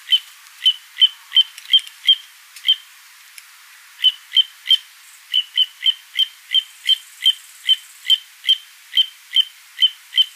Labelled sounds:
Little Ringed Plover (Charadrius dubius)
- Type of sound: call
- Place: Village-Neuf, Haut-Rhin, Grand Est, France
- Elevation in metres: 240
- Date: 2017-08-05 11:00